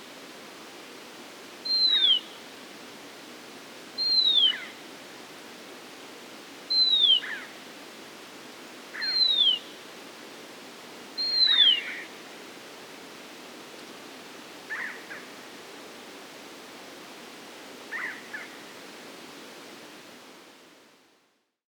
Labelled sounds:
Horsfield's Bronze Cuckoo (Chrysococcyx basalis)
- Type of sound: song